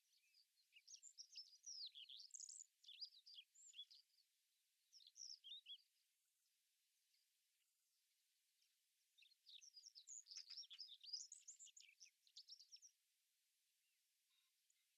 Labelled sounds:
Little Bunting (Emberiza pusilla)
- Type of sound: song